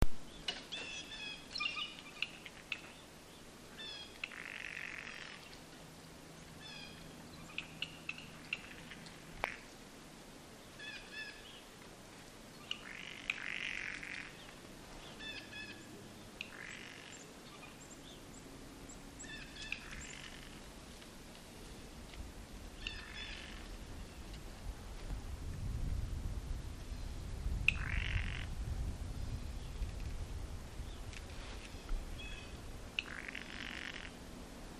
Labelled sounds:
Blue Jay (Cyanocitta cristata)
- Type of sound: call
- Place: Réserve nationale de faune du cap Tourmente, Saint-Joachim, Qc., Canada
- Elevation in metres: 10
- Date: 2014-02-12 09:00